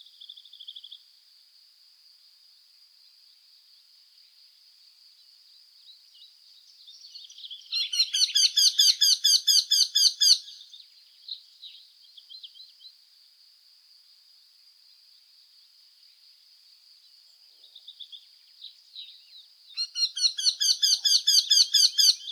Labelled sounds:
Eurasian Wryneck (Jynx torquilla)
- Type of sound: song